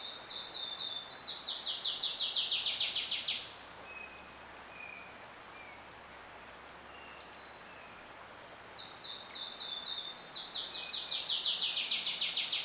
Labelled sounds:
Buff-rumped Warbler (Myiothlypis fulvicauda)
- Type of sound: song